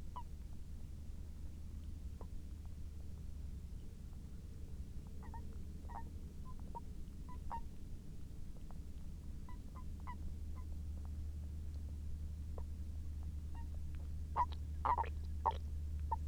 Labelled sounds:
Common Toad (Bufo bufo)
- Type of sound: advertisement call